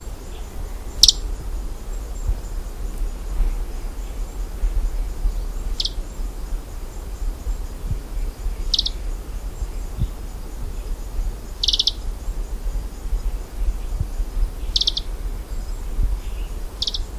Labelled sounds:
Ultramarine Flycatcher (Ficedula superciliaris)
- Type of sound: call, song
- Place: Doi Lang, Fang District, Chiang Mai, Thailand
- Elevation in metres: 1600
- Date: 2015-01-20 16:00